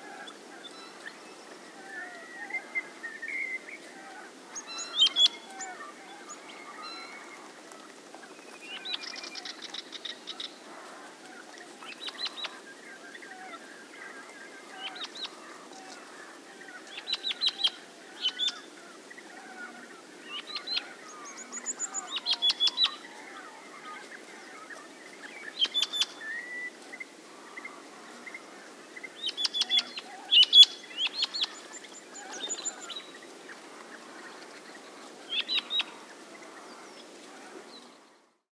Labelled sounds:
Chestnut-crowned Babbler (Pomatostomus ruficeps)
- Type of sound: call